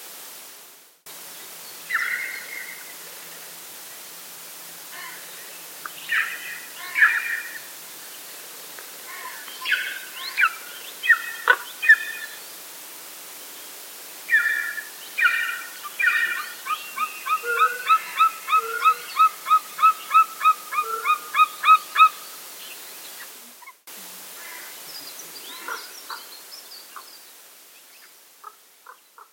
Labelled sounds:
Golden Eagle (Aquila chrysaetos)